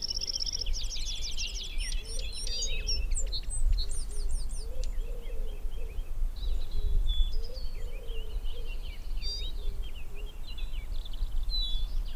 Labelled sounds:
Corsican Finch (Carduelis corsicana)
- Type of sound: call, song
- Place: Monte Limbara, Olbia Tempio, Sardinia, Italy
- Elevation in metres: 800
- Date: 2009-05-04 09:00
- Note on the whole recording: two males singingig and calling